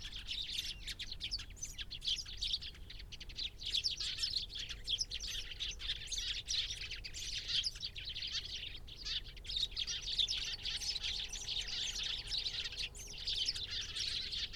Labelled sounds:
Eurasian Tree Sparrow (Passer montanus)
- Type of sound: call